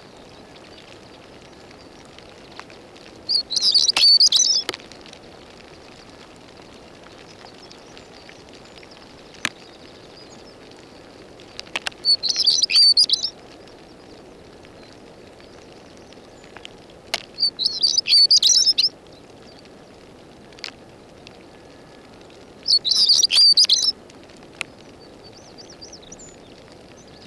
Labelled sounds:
European Stonechat (Saxicola rubicola)
- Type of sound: song